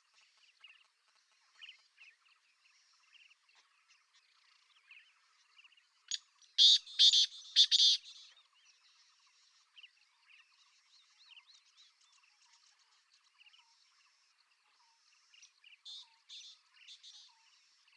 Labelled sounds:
Black Francolin (Francolinus francolinus)
- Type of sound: song